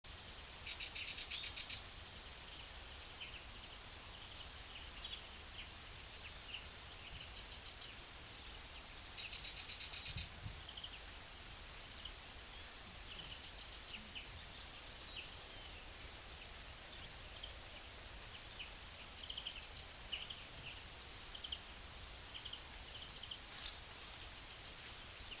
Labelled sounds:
Sardinian Warbler (Curruca melanocephala)
- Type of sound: call
- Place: arroyo algarbe, hinojos, huelva, andalucía, Spain
- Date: 2016-01-14